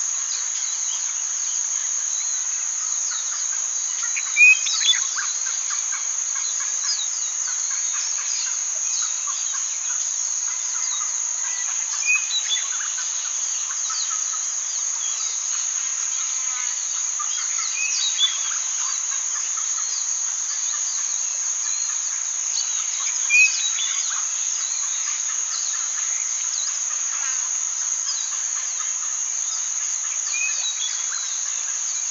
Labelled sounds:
Western Meadowlark (Sturnella neglecta)